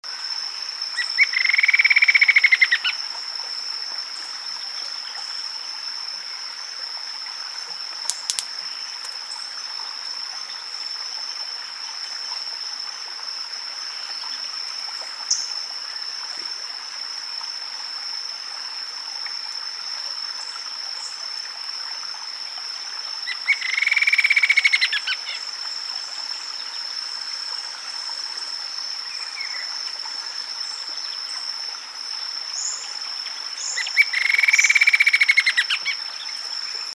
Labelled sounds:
Black-capped Antwren (Herpsilochmus atricapillus)
- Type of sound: song
- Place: Pirapora, MG. Córrego dos Ovos, Brazil
- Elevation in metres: 500
- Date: 2002-02-11 09:20
- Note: gallery woodland in caatinga